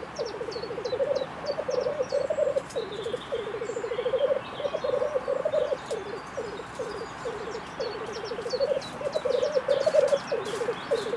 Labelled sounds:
Black Grouse (Lyrurus tetrix)
- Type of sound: song